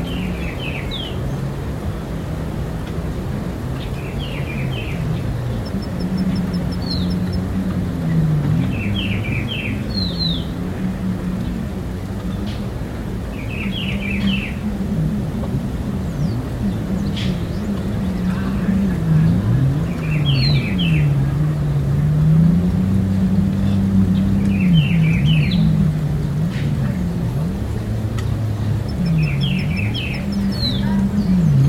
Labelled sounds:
Rufous-browed Peppershrike (Cyclarhis gujanensis)
- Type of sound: song